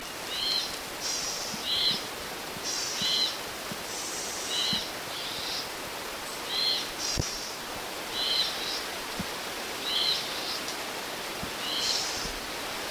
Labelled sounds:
White-lored Gnatcatcher (Polioptila albiloris)
- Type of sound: call
- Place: El Rosario, Chinandega, Nicaragua
- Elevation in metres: 360
- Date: 2016-01-06 10:00
- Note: Cresta Montosa